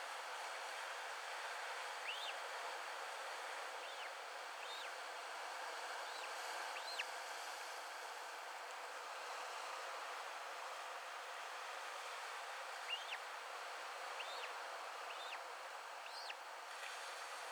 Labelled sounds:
Elliot's Storm Petrel (Oceanites gracilis)